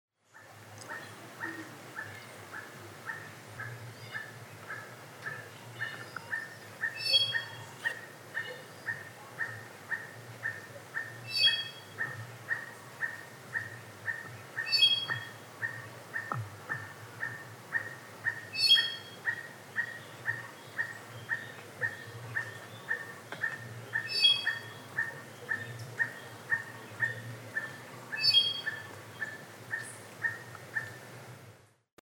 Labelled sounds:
Emerald Toucanet (Aulacorhynchus prasinus)
- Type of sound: song
- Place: Parque Ecologico: Volcan San Pedro, Guatemala
- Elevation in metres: 1800
- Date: 2008-10-04